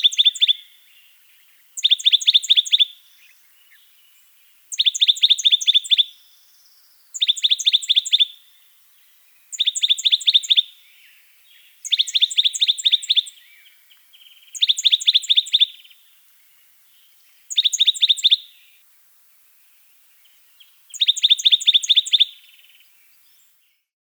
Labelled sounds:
Oak Titmouse (Baeolophus inornatus)
- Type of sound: song